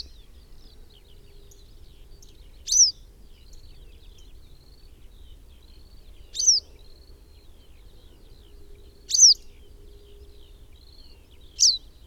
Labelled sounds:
Western Yellow Wagtail (Motacilla flava)